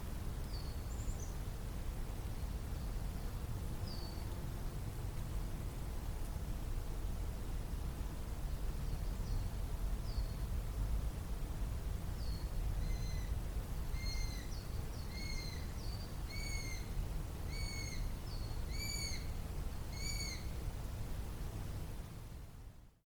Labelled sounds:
Eurasian Sparrowhawk (Accipiter nisus)
- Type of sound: call